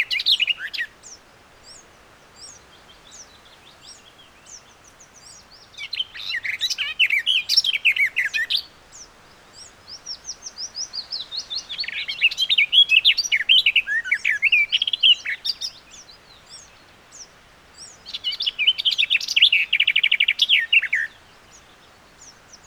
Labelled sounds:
Garden Warbler (Sylvia borin)